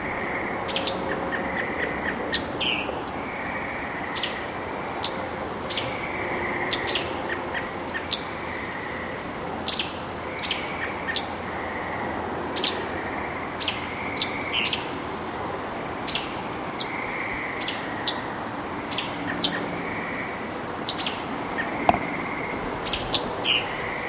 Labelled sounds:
Scarlet Tanager (Piranga olivacea)
- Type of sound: call